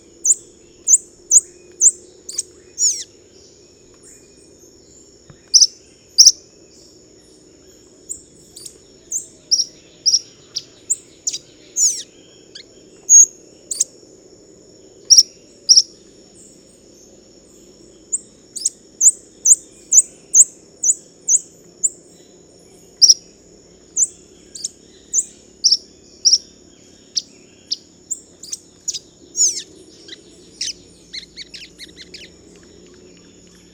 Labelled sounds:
Scaly-breasted Hummingbird (Phaeochroa cuvierii)
- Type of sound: song